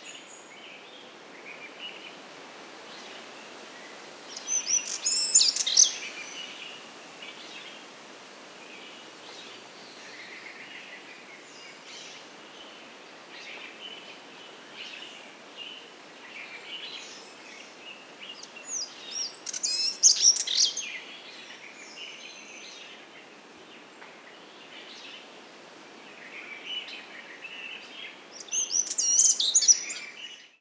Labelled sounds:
Reunion Stonechat (Saxicola tectes)
- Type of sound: song